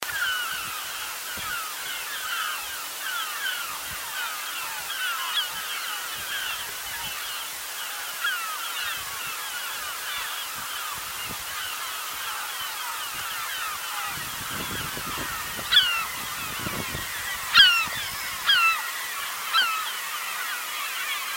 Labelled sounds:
American Herring Gull (Larus smithsonianus)
- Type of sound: call
- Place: Brier Island, Nova Scotia, Canada
- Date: 2015-07-05 11:00
- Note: A third colony. Distant gulls